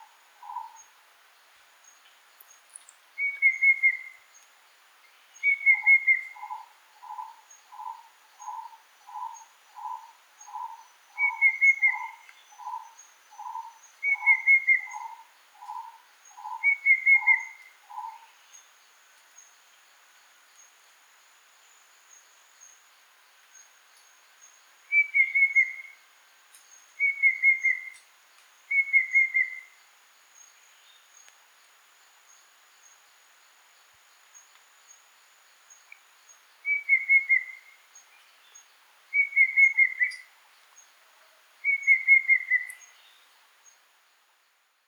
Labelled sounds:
Banded Bay Cuckoo (Cacomantis sonneratii)
- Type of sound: song